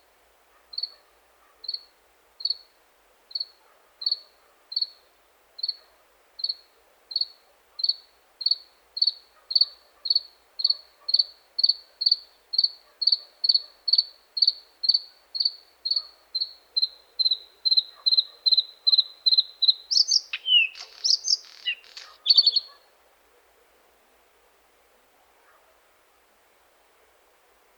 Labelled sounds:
Bluethroat (Luscinia svecica)
- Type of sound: song